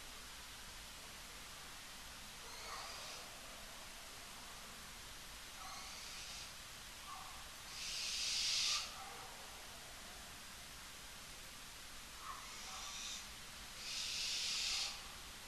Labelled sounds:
Western Barn Owl (Tyto alba)
- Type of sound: begging call